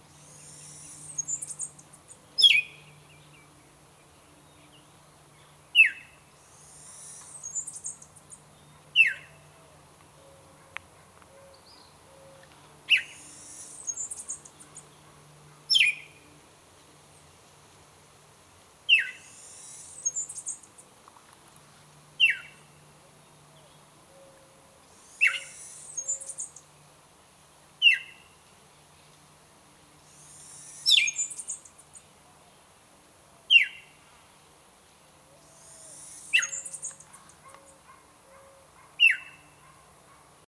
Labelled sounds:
Pearly-eyed Thrasher (Margarops fuscatus)
- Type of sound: song